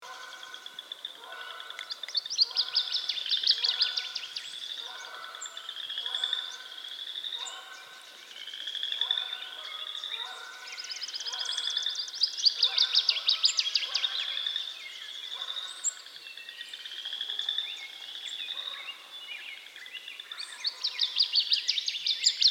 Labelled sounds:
Northern Waterthrush (Parkesia noveboracensis)
- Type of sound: song
- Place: Wild River State Park, Chisago County, Minnesota, United States
- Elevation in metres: 260
- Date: 2014-05-11 05:28